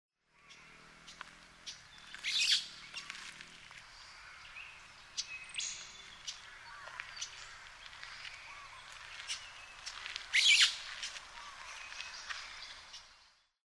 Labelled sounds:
White-bellied Cuckooshrike (Coracina papuensis)
- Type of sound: call
- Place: One Eye State Forest, Heathcote, Victoria, Australia
- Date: 2023-10-15 12:00